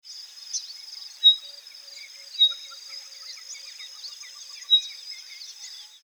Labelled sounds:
Fan-tailed Grassbird (Catriscus brevirostris)
- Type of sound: song
- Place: Imanda Forest, Mpongwe, Copperbelt Province, Zambia
- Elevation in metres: 1200
- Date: 2020-03-26